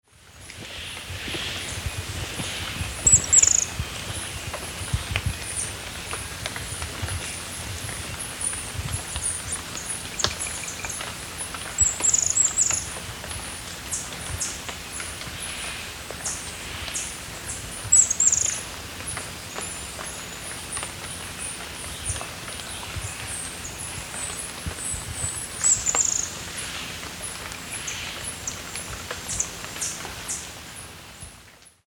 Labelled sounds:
Black-capped Tyrannulet (Phyllomyias nigrocapillus)
- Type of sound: song
- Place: Pichincha: Tandayapa ridge 3 km SSW Tandayapa, Ecuador
- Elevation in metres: 2250
- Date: 2002-02-24 06:53